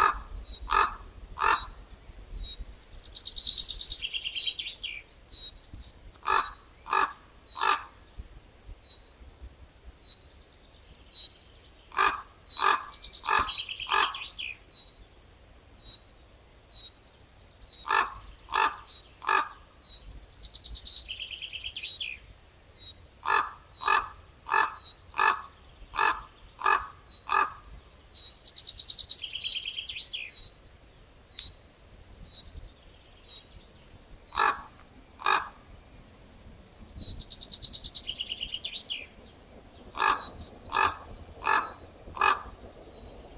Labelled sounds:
Northern Raven (Corvus corax)
- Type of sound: call